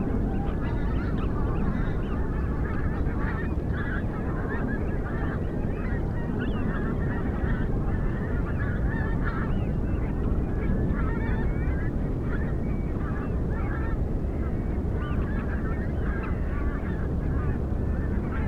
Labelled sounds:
Pink-footed Goose (Anser brachyrhynchus)